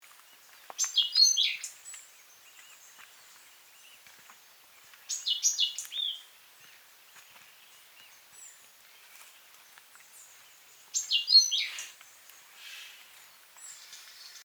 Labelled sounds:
Orange-billed Nightingale-Thrush (Catharus aurantiirostris)
- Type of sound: song
- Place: Los Robles La Paz, Cesar, Colombia
- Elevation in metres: 2700
- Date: 2019-10-25 08:30